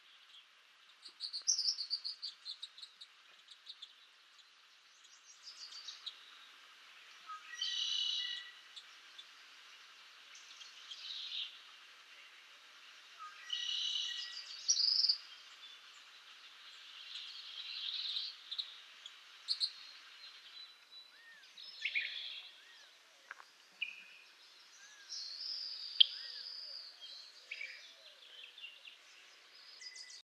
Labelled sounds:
Tropical Kingbird (Tyrannus melancholicus)
- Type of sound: call